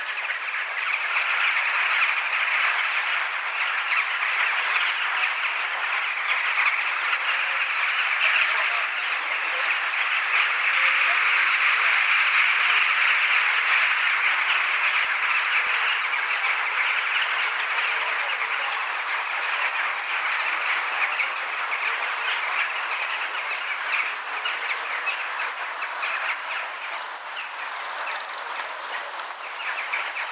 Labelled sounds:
Western Jackdaw (Coloeus monedula)
- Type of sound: call
- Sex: female, male
- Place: Arnhem, Arnhem, Gelderland, Netherlands
- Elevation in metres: 20
- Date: 2016-02-04 17:00
- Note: Huge flock of >300 birds quarreling at a roosting-site in the middle of the city centre of Arnhem